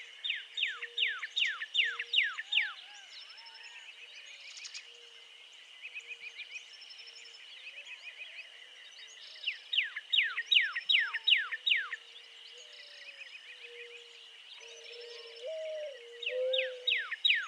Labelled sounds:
Pyrrhuloxia (Cardinalis sinuatus)
- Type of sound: song